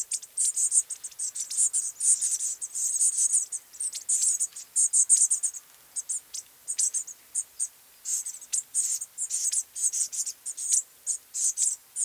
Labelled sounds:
American Bushtit (Psaltriparus minimus)
- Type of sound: call